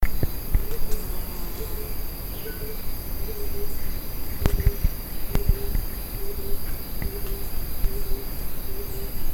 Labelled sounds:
Gilded Barbet (Capito auratus)
- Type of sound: song
- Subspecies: punctatus
- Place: Vereda Algodones, Mambita, Cundinamarca, Colombia
- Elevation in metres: 950
- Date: 2017-05-13 16:31